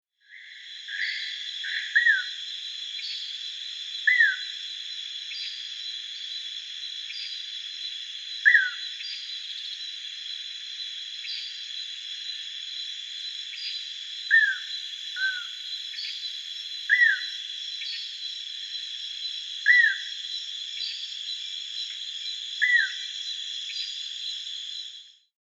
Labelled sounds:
Long-tailed Manakin (Chiroxiphia linearis)
- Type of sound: call
- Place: Las Heliconias Lodge, Alajuela, Costa Rica
- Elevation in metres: 800
- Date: 2010-03-24 17:20